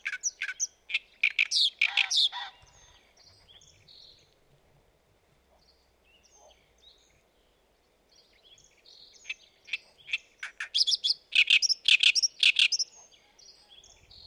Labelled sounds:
Oriental Reed Warbler (Acrocephalus orientalis)
- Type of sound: song